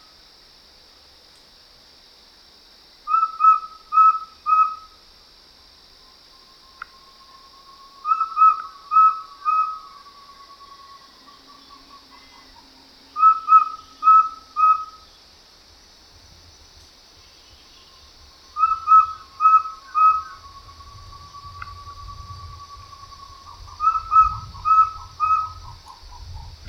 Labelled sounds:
Subtropical Pygmy Owl (Glaucidium parkeri)
- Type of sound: song
- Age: adult
- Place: Florida, Departamento de Santa Cruz, Bolivia
- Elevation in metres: 1800
- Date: 2021-03-11 07:05